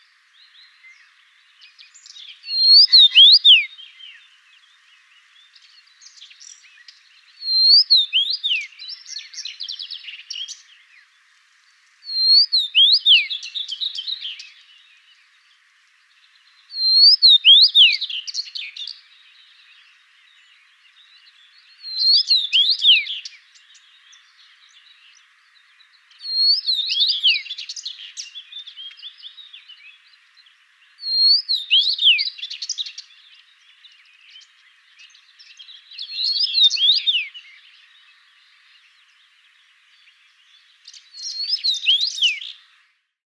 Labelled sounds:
Common Rosefinch (Carpodacus erythrinus)